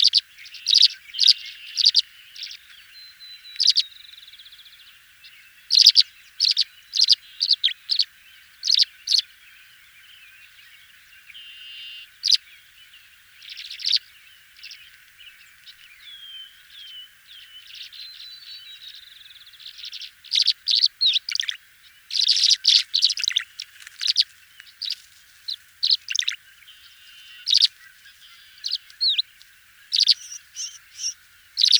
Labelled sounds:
Tree Swallow (Tachycineta bicolor)
- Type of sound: song